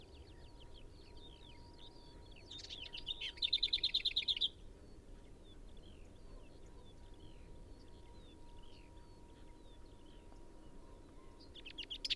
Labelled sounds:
Lesser Whitethroat (Curruca curruca)
- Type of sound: song
- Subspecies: curruca
- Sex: male
- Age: adult
- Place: Ryedale District (near Helperthorpe), North Yorkshire, England, United Kingdom
- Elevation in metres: 110
- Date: 2022-04-25 06:48